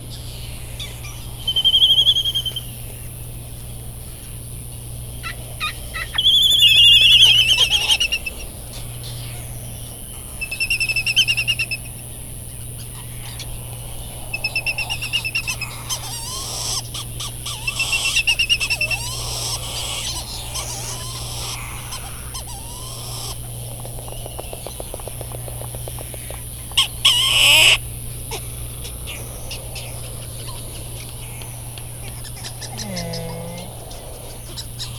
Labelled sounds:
Bonin Petrel (Pterodroma hypoleuca)